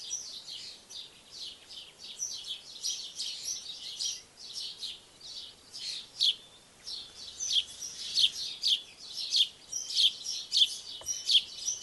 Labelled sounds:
House Sparrow (Passer domesticus)